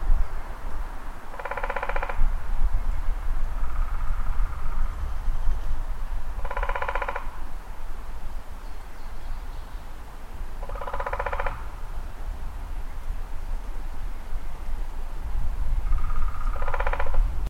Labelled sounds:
Downy Woodpecker (Dryobates pubescens)
- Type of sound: drumming